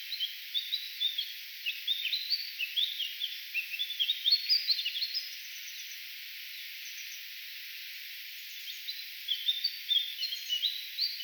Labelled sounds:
Pemba White-eye (Zosterops vaughani)
- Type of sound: song